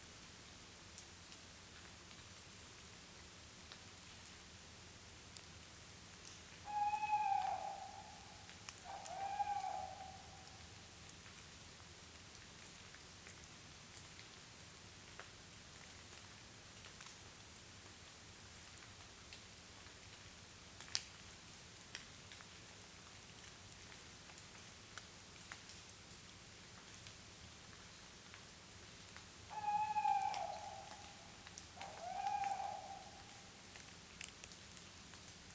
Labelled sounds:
Tawny Owl (Strix aluco)